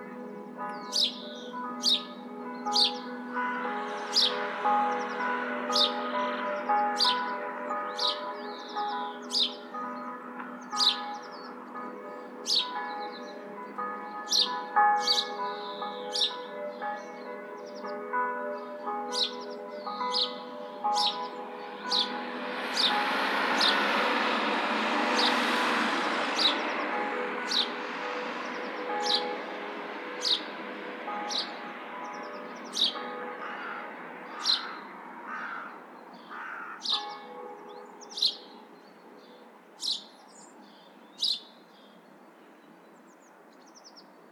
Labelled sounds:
House Sparrow (Passer domesticus)
- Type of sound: call